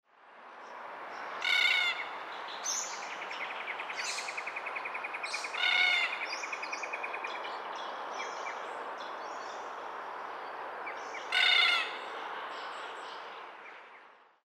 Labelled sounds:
Red-tailed Black Cockatoo (Calyptorhynchus banksii)
- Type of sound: alarm call, call
- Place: Tolga, Queensland, Australia
- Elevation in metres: 650
- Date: 2015-08-19 06:30